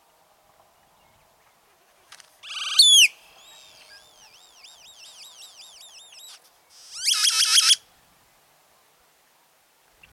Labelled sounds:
Great-tailed Grackle (Quiscalus mexicanus)
- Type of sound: song
- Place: Saguache, Saguache County, Colorado, United States
- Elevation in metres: 2300
- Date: 2018-04-16 14:38